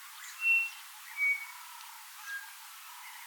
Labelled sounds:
Chinspot Batis (Batis molitor)
- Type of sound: song
- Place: Ngorongoro, Arusha Region, Tanzania
- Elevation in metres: 1500
- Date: 2018-06-11 07:00